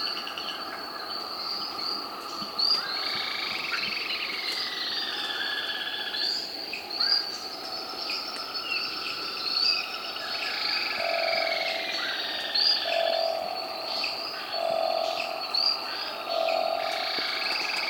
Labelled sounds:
Rufous-breasted Leaftosser (Sclerurus scansor)
- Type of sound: song